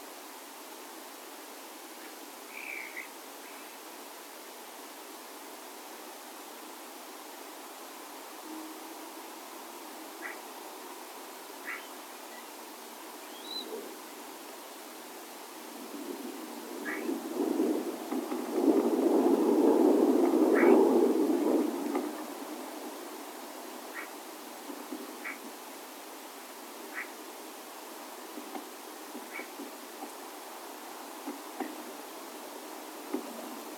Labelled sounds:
Common Starling (Sturnus vulgaris)